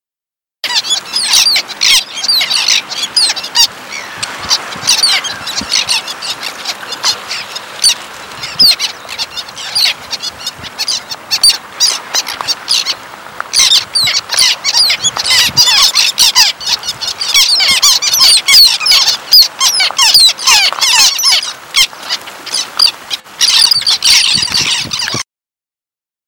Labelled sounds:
White-fronted Tern (Sterna striata)
- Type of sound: call
- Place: Kaiaua, Waikato, New Zealand
- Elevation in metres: 0
- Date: 2017-10-26 12:00
- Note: A big group sitting on the beach